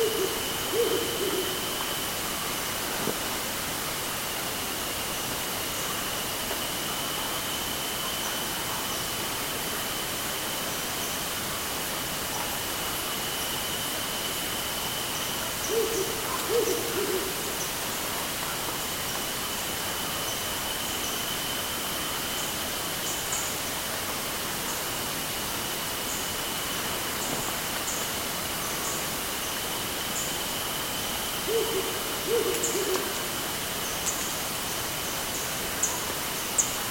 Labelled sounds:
African Wood Owl (Strix woodfordii)
- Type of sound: call